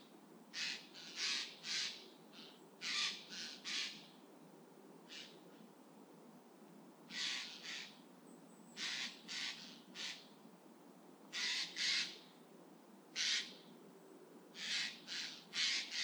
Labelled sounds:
Eurasian Jay (Garrulus glandarius)
- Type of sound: alarm call